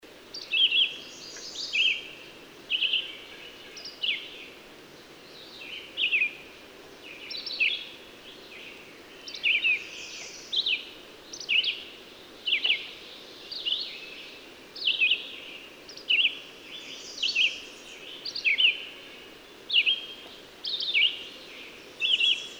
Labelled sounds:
Red-eyed Vireo (Vireo olivaceus)
- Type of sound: song
- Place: Luyben Mainline Access Road, Liard Highway, British Columbia, Canada
- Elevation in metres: 600
- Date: 2014-06-16 08:46
- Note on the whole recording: two Red-eyed Vireos countersinging; light rain